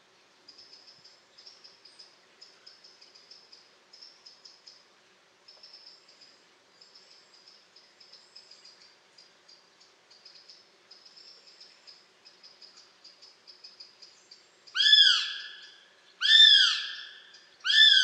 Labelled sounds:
Northern Goshawk (Accipiter gentilis)
- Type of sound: begging call